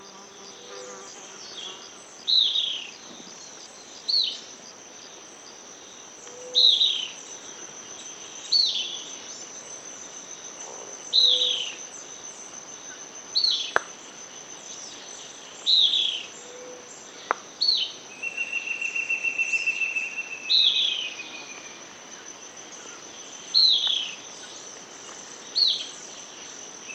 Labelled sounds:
Grey-breasted Flycatcher (Lathrotriccus griseipectus)
- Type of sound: song
- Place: Ayampe, Manabi, Ecuador
- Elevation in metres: 220
- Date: 2012-09-24 06:50
- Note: In mature secondary forest